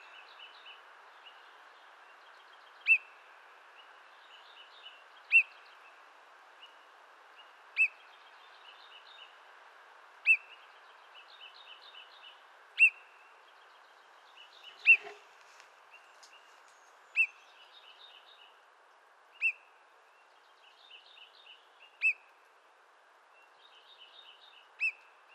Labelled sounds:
Greater Pewee (Contopus pertinax)